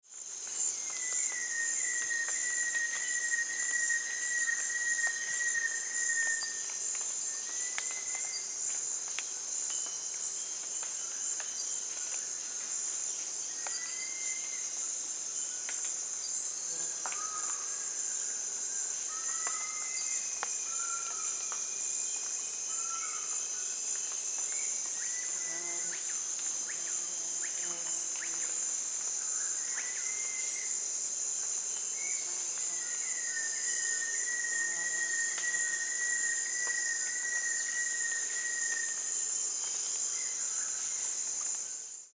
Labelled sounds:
Black-throated Antshrike (Frederickena viridis)
- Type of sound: song
- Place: Régina, grande Montagne tortue Bélizon, French Guiana
- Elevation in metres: 250
- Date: 2010-09-22